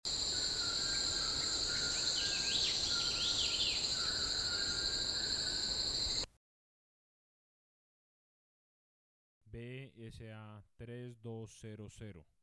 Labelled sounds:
Dusky-capped Greenlet (Pachysylvia hypoxantha)
- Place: PNN Chiribiquete, cuñaré, Colombia
- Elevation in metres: 350
- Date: 2000-01-11